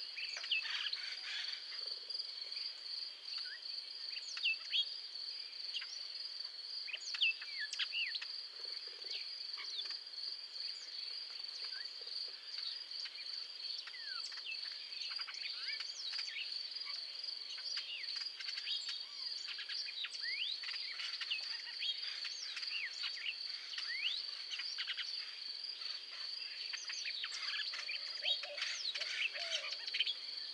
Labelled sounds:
Hooded Oriole (Icterus cucullatus)